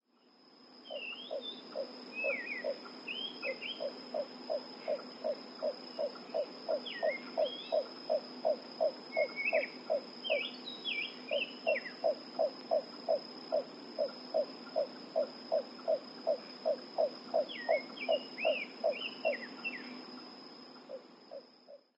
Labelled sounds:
Large-tailed Nightjar (Caprimulgus macrurus)
- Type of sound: dawn song
- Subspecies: salvadorii
- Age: adult
- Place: Tuaran District (near Tuaran), Bahagian Pantai Barat, Sabah, Malaysia
- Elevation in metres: 10
- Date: 2023-10-30 05:00